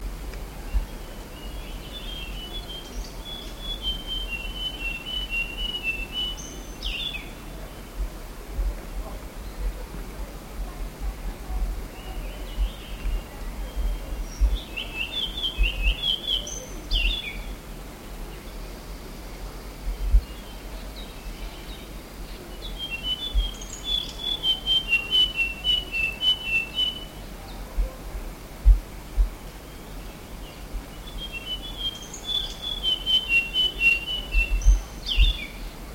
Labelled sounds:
Chinese Blue Flycatcher (Cyornis glaucicomans)
- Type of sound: song
- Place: Omei Shan, below Waneiyam, China
- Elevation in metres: 850
- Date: 1999-06-15
- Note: Previously published on AVoCet as AV5041. Certainty: 100%. ID determined by: unidentified but I believe this to be a blue flycatcher probably Chinese Blue Flycatcher [Ed.: excellent match to XC 20227-8, also glaucicomans]. GPS: Google Earth